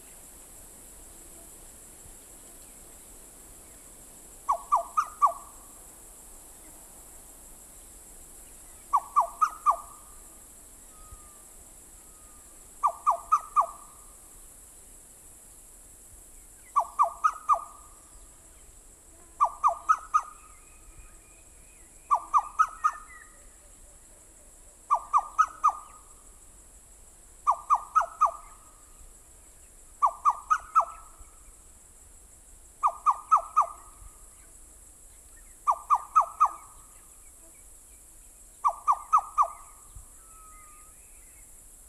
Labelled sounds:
Madagascar Cuckoo (Cuculus rochii)
- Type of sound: song